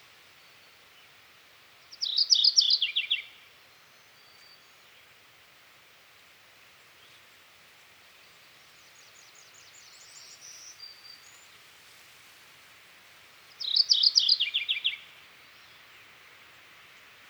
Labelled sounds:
Mourning Warbler (Geothlypis philadelphia)
- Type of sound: song